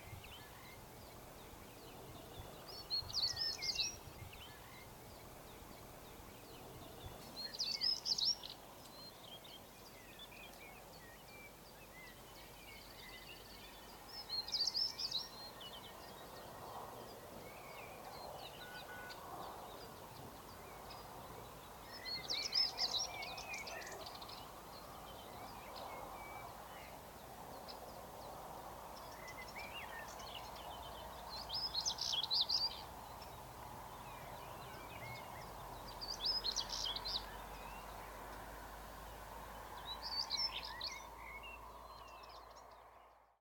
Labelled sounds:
European Stonechat (Saxicola rubicola)
- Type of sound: song